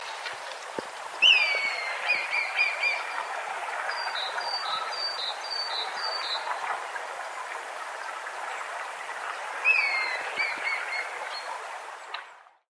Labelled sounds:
Red Kite (Milvus milvus)
- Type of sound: flight call
- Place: Niederriedstausee, Bern, Switzerland
- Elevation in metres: 460
- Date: 2018-03-05 16:00